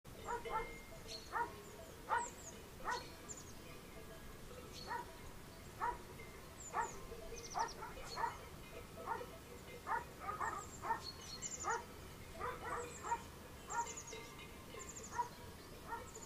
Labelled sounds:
Eurasian Blue Tit (Cyanistes caeruleus)
- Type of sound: call, song
- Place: castillo de las guardas, sevilla, andalucía, Spain
- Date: 2014-10-03
- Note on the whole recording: Various birds. In a bird feeder. Mediterranean forest with Quercus Ilex, Olea Europaea and bush of Genista, Cytisus ant another species. Varios ejemplares. En un comedero de pájaros. Bosque mediterráneo principalmente de encinas y olivos con matorral de retama, aulaga y otras especies